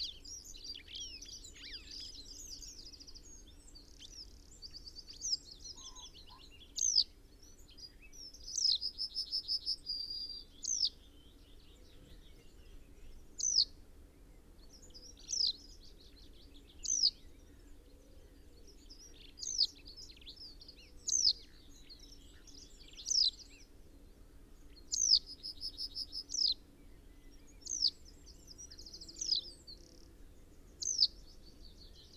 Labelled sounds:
Western Yellow Wagtail (Motacilla flava)